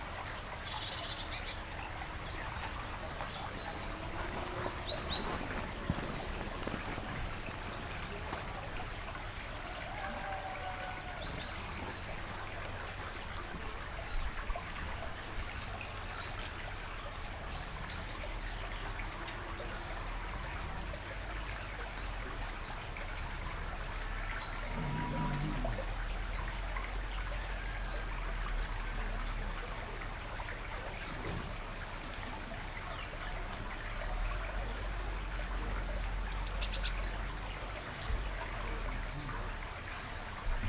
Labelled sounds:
Eurasian Blue Tit (Cyanistes caeruleus)
- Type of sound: call